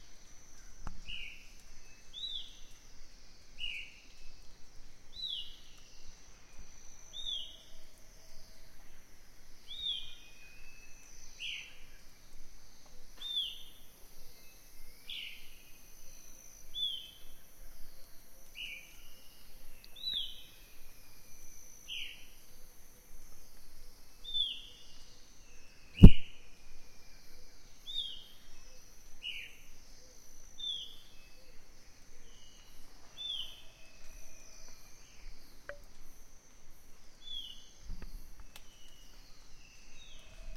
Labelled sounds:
Brown-chested Alethe (Chamaetylas poliocephala)
- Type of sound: song
- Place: Kamuzuku, Kasyoha-Kitomi Forest Reserve, Bushenyi, Western Region, Uganda
- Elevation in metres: 1300
- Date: 2013-04-03 09:00